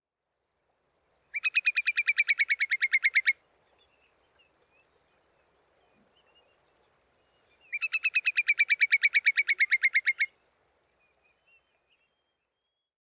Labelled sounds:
Eurasian Whimbrel (Numenius phaeopus)
- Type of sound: call
- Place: L'Aiguillon-la-Presqu'ile, Vendée, Pays de la Loire, France
- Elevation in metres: 0
- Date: 2023-04-27 13:45